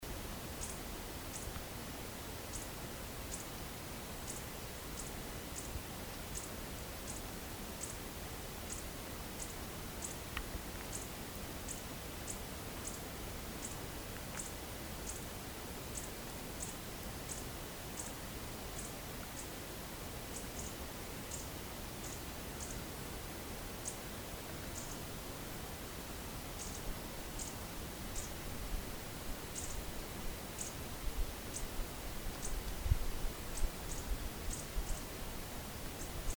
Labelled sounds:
Greenish Puffleg (Haplophaedia aureliae)
- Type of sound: call
- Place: Reserva Natural Mesenia - Paramillo, Colombia
- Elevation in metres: 2100
- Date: 2012-02-16 08:29